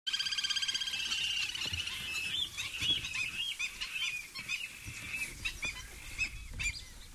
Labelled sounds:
Water Rail (Rallus aquaticus)
- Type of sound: song
- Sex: female, male
- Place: brazo del este, sevilla, andalucía, Spain
- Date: 2016-01-22